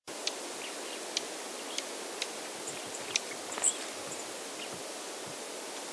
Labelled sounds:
Dark-eyed Junco (Junco hyemalis)
- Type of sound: call
- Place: Mormon Lake, Coconino County, Arizona, United States
- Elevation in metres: 2200
- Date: 2014-11-20 10:15
- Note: High pass filter ran and amplified. Feeding along a stream with riparian and nearby conifers. Oregon subspecies group with the actual subspecies presumed based on range. XC282433 is of the same individual and XC282435, XC282436, and XC282437 of Evening Grosbeaks are all also a part of this clip and can be heard in the background